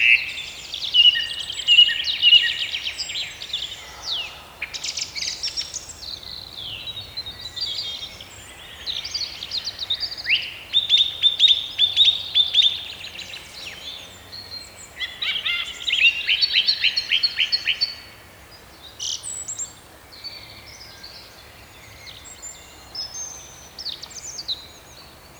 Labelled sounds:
Song Thrush (Turdus philomelos)
- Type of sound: song